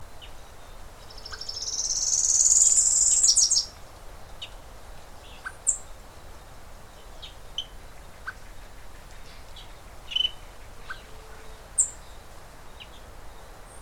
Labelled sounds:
Tropical Parula (Setophaga pitiayumi)
- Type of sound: song
- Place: Arraial do Cabo, Rio de Janeiro, Brazil
- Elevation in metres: 0
- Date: 2004-07-27 11:15
- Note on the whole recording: ID certainty 100%. (Archiv. tape 325 side A track 23 seq. B)